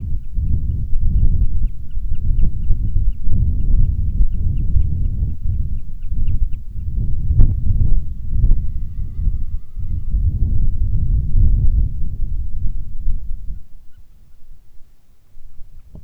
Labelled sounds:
Common Snipe (Gallinago gallinago)
- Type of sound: drumming, song
- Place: Lagoa da Rosada, Portugal
- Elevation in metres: 950
- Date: 2023-03-30 17:00